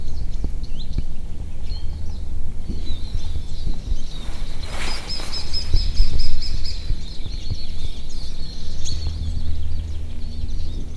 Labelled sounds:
Lesser Spotted Woodpecker (Dryobates minor)
- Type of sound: song
- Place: Lieu de culte Druidique (near Gambaiseuil), Yvelines, Île-de-France, France
- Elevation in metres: 170
- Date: 2021-03-07 09:30